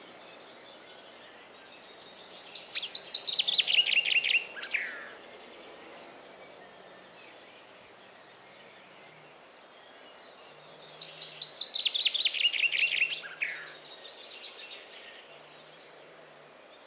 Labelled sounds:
Common Chaffinch (Fringilla coelebs)
- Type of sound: song